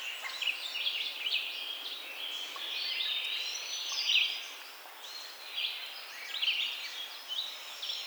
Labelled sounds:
Red-eyed Vireo (Vireo olivaceus)
- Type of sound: song
- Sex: male
- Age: adult
- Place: GWNF, Road 374, Shenandoah County, Virginia, United States
- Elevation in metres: 650
- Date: 2023-05-15 11:53